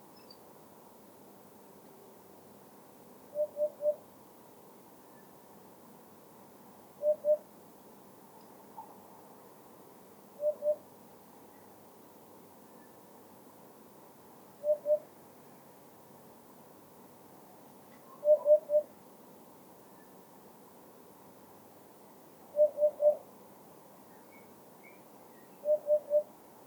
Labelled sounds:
Eurasian Hoopoe (Upupa epops)
- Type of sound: song